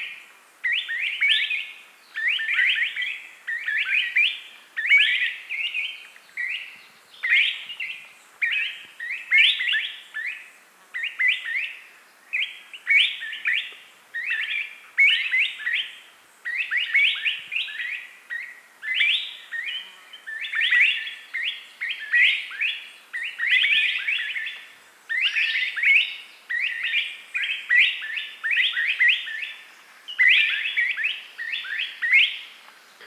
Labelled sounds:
Blue-backed Manakin (Chiroxiphia pareola)
- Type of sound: chorus